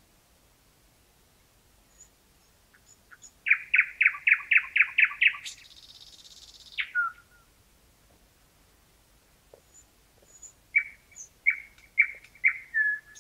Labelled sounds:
Thrush Nightingale (Luscinia luscinia)
- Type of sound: song